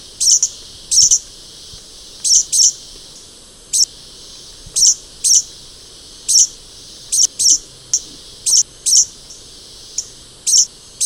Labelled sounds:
Long-billed Hermit (Phaethornis longirostris)
- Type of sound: song